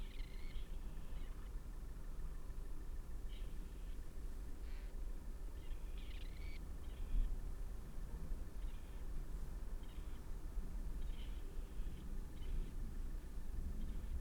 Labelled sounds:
Grey Partridge (Perdix perdix)
- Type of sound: call